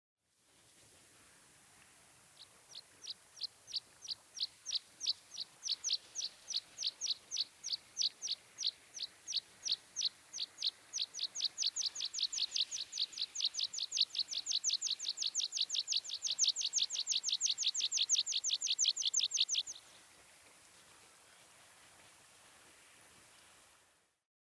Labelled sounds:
Buff-bellied Pipit (Anthus rubescens)
- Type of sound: flight display
- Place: Beartooth Pass area, Park County, Wyoming, United States
- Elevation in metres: 3200
- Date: 2015-05-31 10:19
- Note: above treeline in alpine tundra